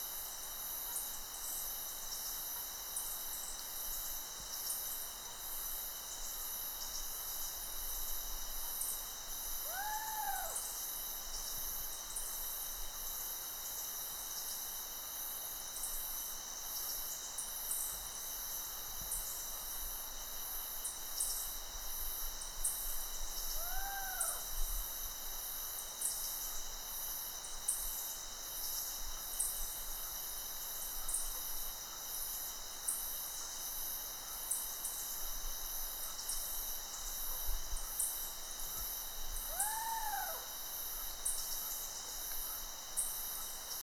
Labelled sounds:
Tawny-browed Owl (Pulsatrix koeniswaldiana)
- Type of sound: call